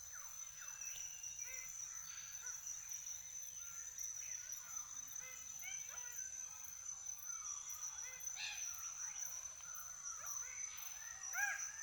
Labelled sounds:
Red Bird-of-paradise (Paradisaea rubra)
- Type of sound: song